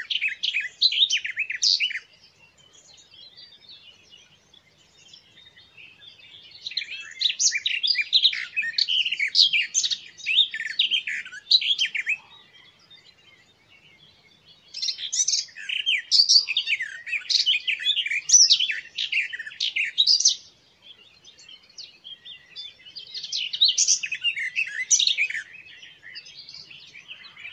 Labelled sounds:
Garden Warbler (Sylvia borin)
- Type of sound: song